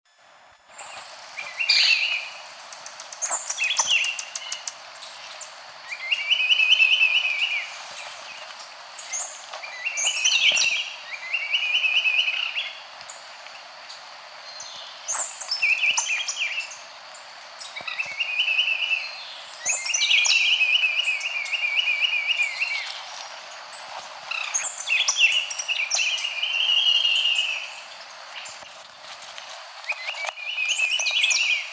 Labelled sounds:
Bright-rumped Attila (Attila spadiceus)
- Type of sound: song
- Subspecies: citreopyga
- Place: Wilson Botanical Garden, Estación Biológica Las Cruces, San Vito de Coto Brus, Puntarenas, Costa Rica
- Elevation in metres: 1100
- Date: 2008-11-28